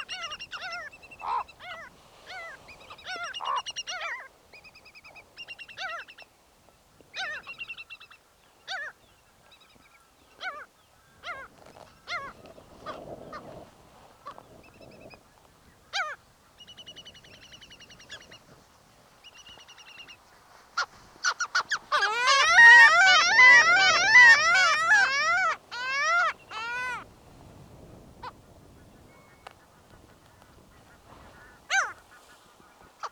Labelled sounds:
Parasitic Jaeger (Stercorarius parasiticus)